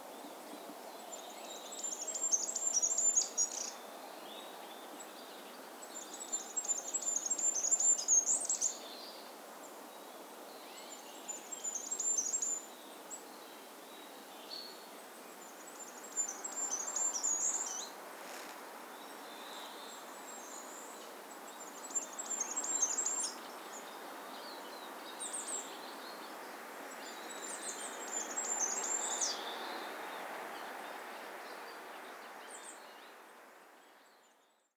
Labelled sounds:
Goldcrest (Regulus regulus)
- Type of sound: song